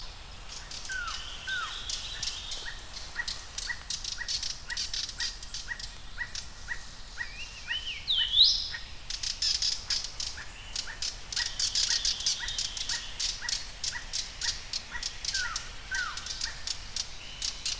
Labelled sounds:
Emerald Toucanet (Aulacorhynchus prasinus)
- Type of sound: song
- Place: Lagos de Montebello, Chiapas, Mexico
- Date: 2003-04-12 07:30
- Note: ID certainty 100%. (Archiv. tape 164 side B track 23 seq. B)